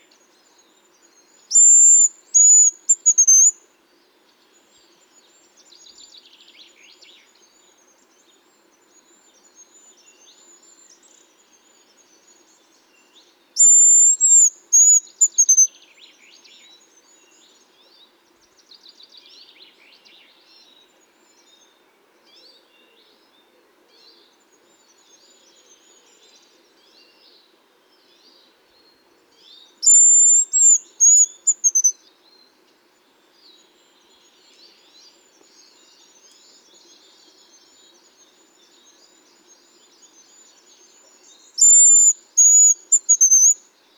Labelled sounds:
Hazel Grouse (Tetrastes bonasia)
- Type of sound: song